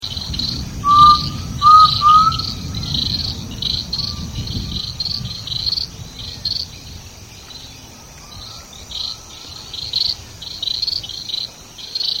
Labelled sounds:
Undulated Tinamou (Crypturellus undulatus)
- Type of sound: Song
- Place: Near Trinidad, along the road to Santa Cruz, Beni, Bolivia
- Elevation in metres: 125
- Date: 1997-02-20 18:00